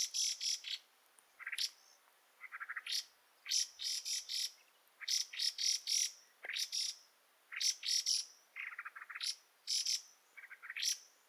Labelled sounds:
White-browed Laughingthrush (Pterorhinus sannio)
- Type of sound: call